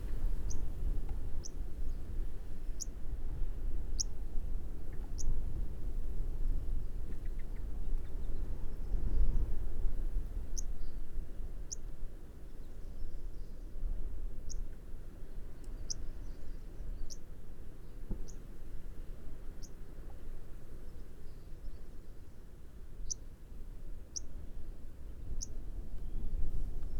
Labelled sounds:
Corn Bunting (Emberiza calandra)
- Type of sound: call
- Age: adult
- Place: Ryedale District, (near West Lutton), North Yorkshire, England, United Kingdom
- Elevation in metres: 100
- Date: 2021-03-27 07:59
- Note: Corn bunting call ... dpa 4060s in parabolic to MixPre3 ... not edited ... background noise